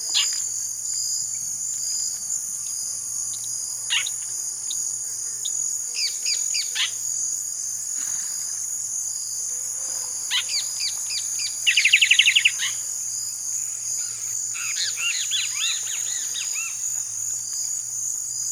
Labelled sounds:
Unicolored Blackbird (Agelasticus cyanopus)